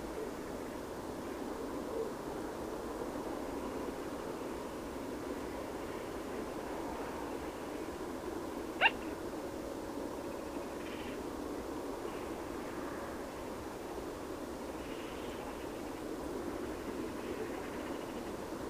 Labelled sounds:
Little Crake (Zapornia parva)
- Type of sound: call